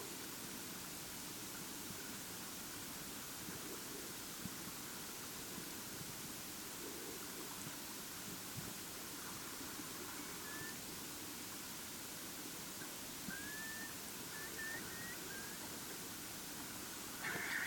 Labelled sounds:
Eurasian Curlew (Numenius arquata)
- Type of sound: alarm call